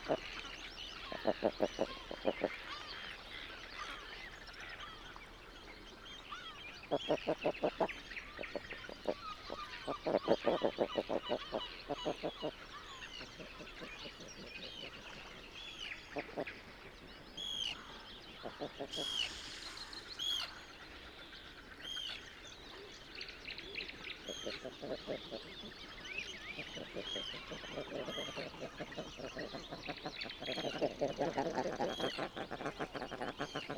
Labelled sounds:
Common Eider (Somateria mollissima)
- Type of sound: call